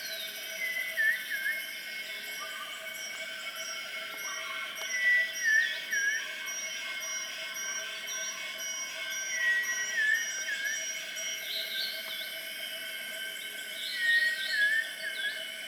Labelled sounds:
Rufous-tailed Shama (Copsychus pyrropygus)
- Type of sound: song